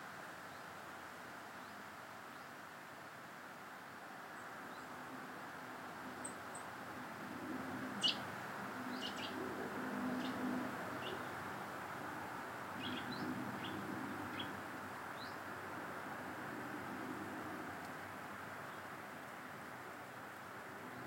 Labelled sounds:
Eurasian Nuthatch (Sitta europaea)
- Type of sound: call